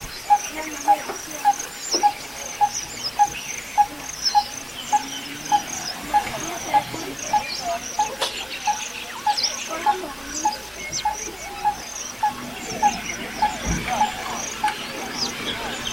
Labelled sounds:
Coppersmith Barbet (Psilopogon haemacephalus)
- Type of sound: song
- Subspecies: indicus
- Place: Yala National Park, Buttuwa, Southern Province., Sri Lanka
- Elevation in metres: 10
- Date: 2014-12-14 08:30